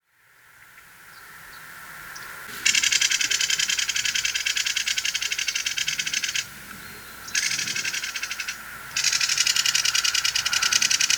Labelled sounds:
Mistle Thrush (Turdus viscivorus)
- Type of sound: call
- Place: Viborg, Viborg Municipality, Central Denmark Region, Denmark
- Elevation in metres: 40
- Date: 2022-10-14 18:10
- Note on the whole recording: Low freq. noise reduced through EQ